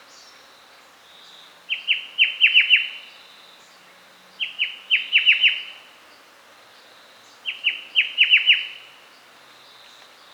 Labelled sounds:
Blyth's Shrike-babbler (Pteruthius aeralatus)
- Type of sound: song